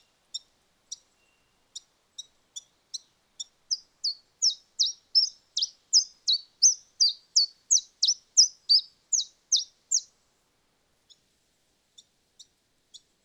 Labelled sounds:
Mountain Chiffchaff (Phylloscopus sindianus)